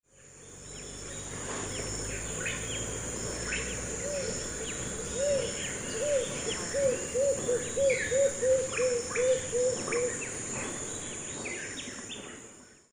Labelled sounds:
Crimson-crowned Fruit Dove (Ptilinopus porphyraceus)
- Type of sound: song
- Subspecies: fasciatus
- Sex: male
- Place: Upolu, Baha'i Temple, Western Samoa
- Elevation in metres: 550
- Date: 2012-07-13 10:55
- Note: Bird singing from the top strata of a fruiting tree in a park. Recording equipment: Telinga Pro 7 Stereo Dat mic, Sounddevices 702